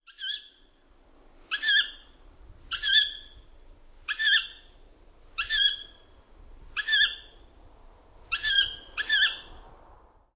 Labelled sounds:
Tawny Owl (Strix aluco)
- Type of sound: begging call
- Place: Väluste, Tarvastu Parish, Viljandi maakond, Estonia
- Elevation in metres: 40
- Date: 2017-07-08 00:30